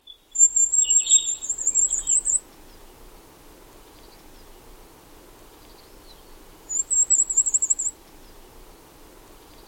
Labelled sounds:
Common Firecrest (Regulus ignicapilla)
- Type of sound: call
- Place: Corte, Corsica, France
- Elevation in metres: 550
- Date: 2011-03-31 07:00